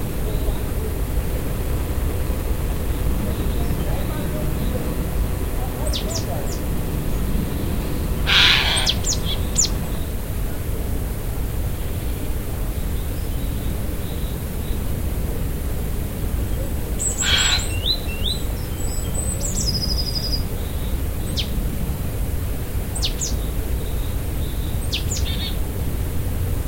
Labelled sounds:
Marsh Tit (Poecile palustris)
- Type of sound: call